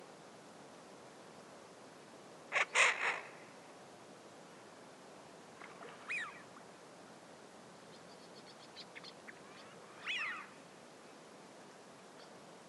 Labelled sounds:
Eurasian Wigeon (Mareca penelope)
- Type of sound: call
- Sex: female, male
- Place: Barleycove, County Cork, Ireland
- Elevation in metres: 0
- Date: 2022-11-28 08:00